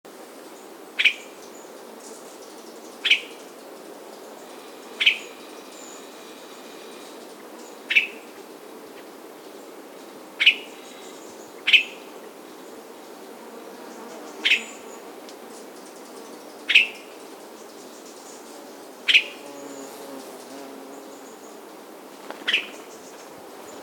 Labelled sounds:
Flame-colored Tanager (Piranga bidentata)
- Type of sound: call
- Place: Barranca Rancho Liebre, Sinaloa, Mexico
- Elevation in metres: 3000
- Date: 2005-03-22 10:00
- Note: Male call note